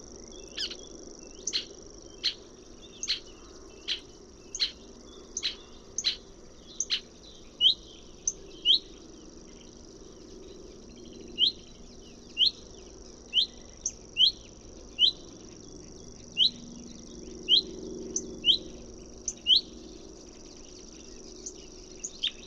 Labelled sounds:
Marsh Warbler (Acrocephalus palustris)